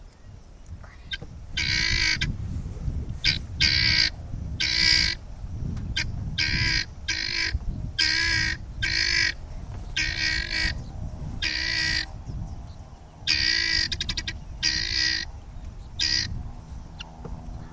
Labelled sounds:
Helmeted Guineafowl (Numida meleagris)
- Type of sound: alarm call
- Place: Nairobi National Park, Kenya
- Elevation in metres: 1500
- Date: 2013-05-25 16:00